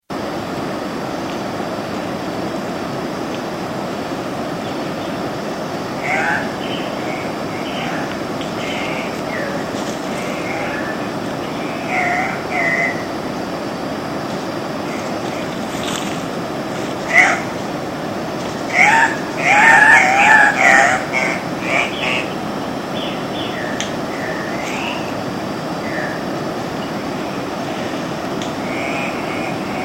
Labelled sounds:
Andean Cock-of-the-rock (Rupicola peruvianus)
- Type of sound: males at lek
- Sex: male
- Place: Cusco; Manu Road, near Cock-of-the-Rock Lodge, Peru
- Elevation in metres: 1400
- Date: 2003-11-12 08:00